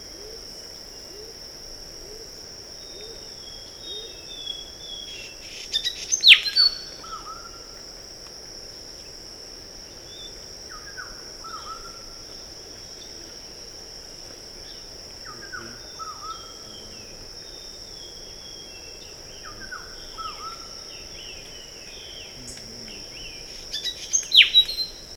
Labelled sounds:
White-bellied Thicket Fantail (Rhipidura leucothorax)
- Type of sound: song